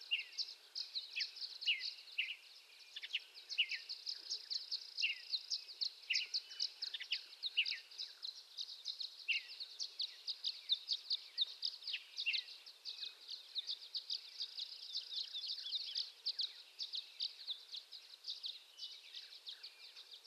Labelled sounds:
Violet-green Swallow (Tachycineta thalassina)
- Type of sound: dawn song